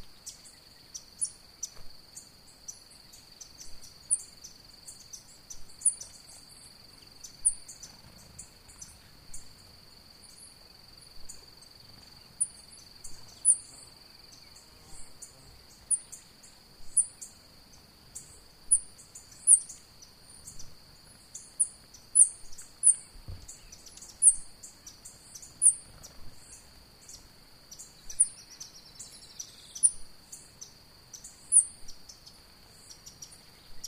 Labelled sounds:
Pale-legged Warbler (Myiothlypis signata)
- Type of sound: song